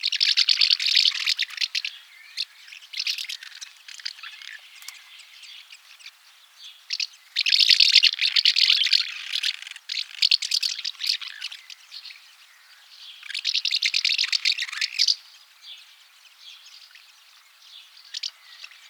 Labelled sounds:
Common House Martin (Delichon urbicum)